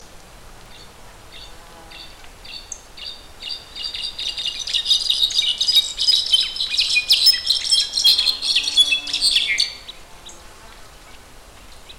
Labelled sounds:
Brown-backed Solitaire (Myadestes occidentalis)
- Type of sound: song
- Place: Floripondio road, Volcan de Nieve, Jalisco, Mexico
- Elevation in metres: 2400
- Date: 2002-03-25 11:30
- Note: ID certainty 100%. (Archiv. tape 141 side B track 27 seq. A)